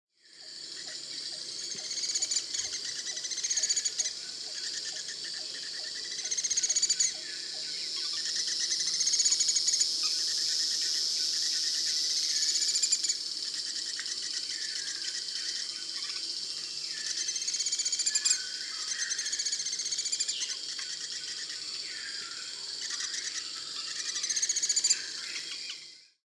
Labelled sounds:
Buff-rumped Woodpecker (Meiglyptes tristis)
- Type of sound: call
- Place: Swamp loop. Taman Negara, Pahang, Malaysia
- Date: 2014-06-04 17:00